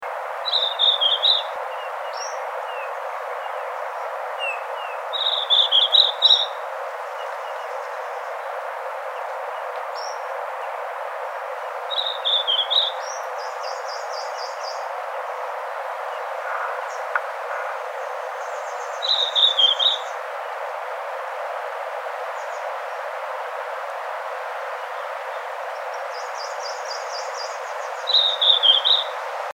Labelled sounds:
Himalayan Bluetail (Tarsiger rufilatus)
- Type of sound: song
- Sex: female
- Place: Lama Monastery, nr Wolong, Sichuan, China
- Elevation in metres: 2200
- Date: 2012-05-31 13:00
- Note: Bird in female plumage singing low in dense scrub. Same bird as inXC111106. This cut filtered to remove some of the noise from the river